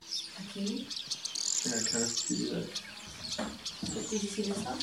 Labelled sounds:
Corn Bunting (Emberiza calandra)
- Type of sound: song
- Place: Havelland (near Märkisch Luch), Brandenburg, Germany
- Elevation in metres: 30
- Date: 2018-06-16 07:00